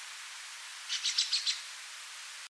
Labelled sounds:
Ring Ouzel (Turdus torquatus)
- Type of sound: nocturnal flight call
- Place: Bremerhaven, Bremen, Germany
- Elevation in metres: 10
- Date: 2021-09-24 01:00